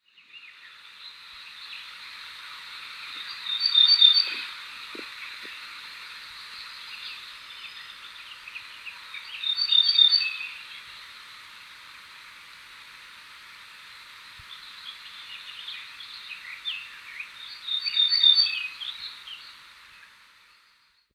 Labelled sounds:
Ortolan Bunting (Emberiza hortulana)
- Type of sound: song
- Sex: male
- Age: adult
- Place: Gmina Latowicz (near Borówek), Powiat miński, Mazowieckie, Poland
- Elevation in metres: 150
- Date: 2018-05-27 10:00
- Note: Recorded with a phone